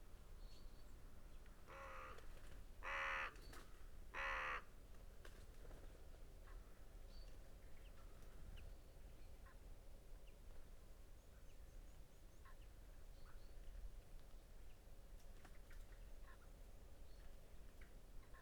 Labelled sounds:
Carrion Crow (Corvus corone)
- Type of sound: call, flight call
- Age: adult
- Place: Ryedale District, (near West Lutton), North Yorkshire, England, United Kingdom
- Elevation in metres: 100
- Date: 2020-12-28 09:18
- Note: Crow call ... dpa 4060s in parabolic to MixPre3 ... not edited ... background noise